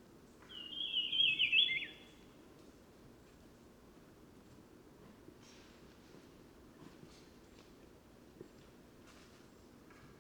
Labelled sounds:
Dusky Fulvetta (Schoeniparus brunneus)
- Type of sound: song